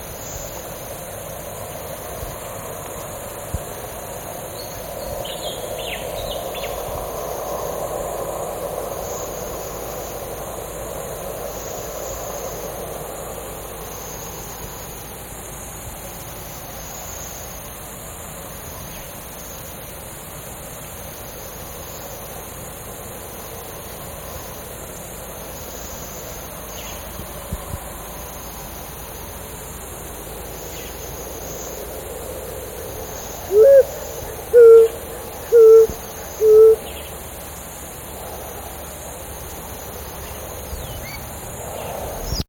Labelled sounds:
Black-billed Coucal (Centropus bernsteini)
- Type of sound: song